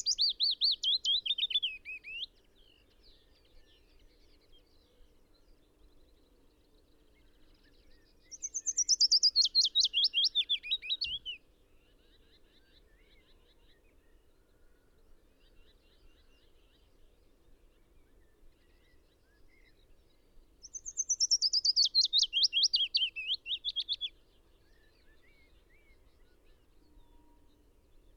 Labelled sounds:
Willow Warbler (Phylloscopus trochilus)
- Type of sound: song